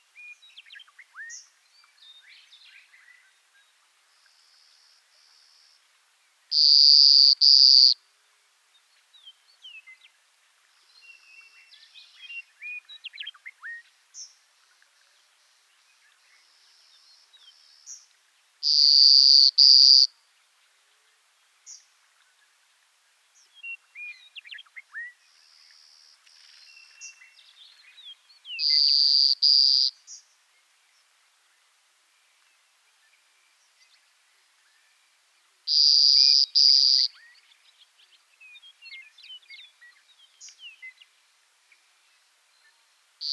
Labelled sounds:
Clay-colored Sparrow (Spizella pallida)
- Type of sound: song